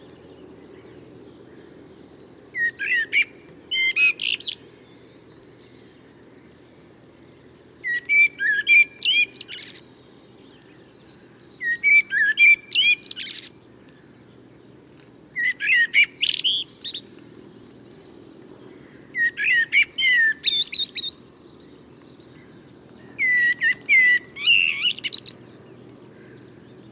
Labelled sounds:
Common Blackbird (Turdus merula)
- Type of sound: song